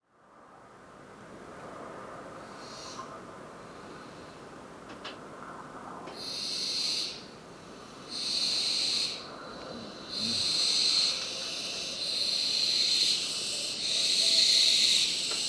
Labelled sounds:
Western Barn Owl (Tyto alba)
- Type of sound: begging call, call, flight call
- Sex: female, male
- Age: adult, juvenile
- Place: Luz de Tavira (near Luz (Luz de Tavira)), Tavira, Faro, Portugal
- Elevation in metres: 40
- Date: 2023-03-16 00:01
- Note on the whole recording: Editing: Audacity (High-pass filter 250Hz/6dB, sound normalized to -3dB). Several recordings made during the night together in one file. 03:21. 04:15, 04:30, 08:55, 10:10, 11:50, 12:30, 13:40, 14:00, 14:10, 16:00